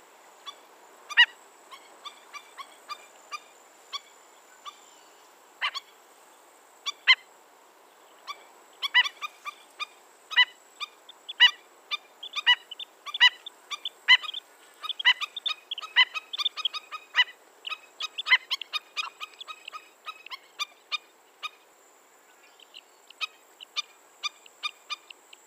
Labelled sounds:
Black-necked Stilt (Himantopus mexicanus)
- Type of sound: alarm call